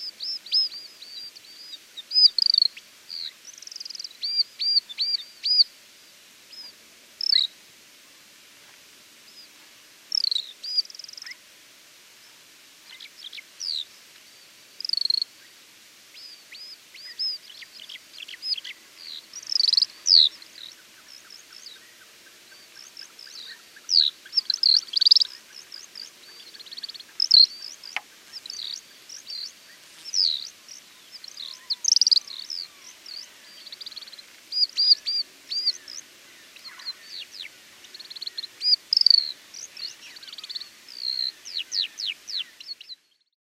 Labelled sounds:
Ground Tit (Pseudopodoces humilis)